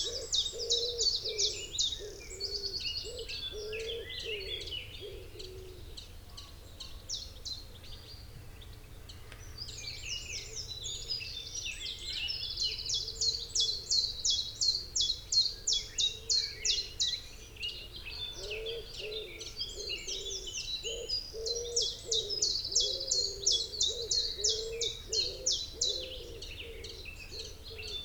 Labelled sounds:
Common Chiffchaff (Phylloscopus collybita)
- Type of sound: song